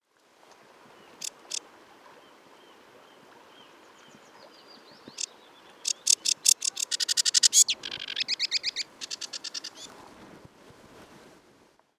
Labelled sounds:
Sedge Warbler (Acrocephalus schoenobaenus)
- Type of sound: song
- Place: Langenes, Øksnes, Nordland, Norway
- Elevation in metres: 0
- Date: 2021-06-11 14:35